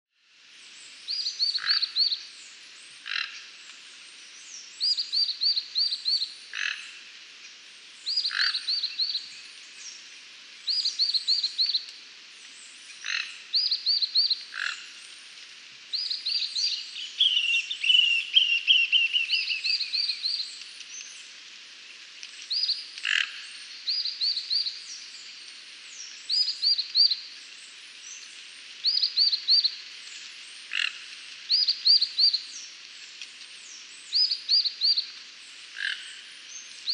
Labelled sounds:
Masked Gnatcatcher (Polioptila dumicola)
- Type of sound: song
- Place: Calilegua NP, Jujuy, Argentina
- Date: 2013-10-21 07:00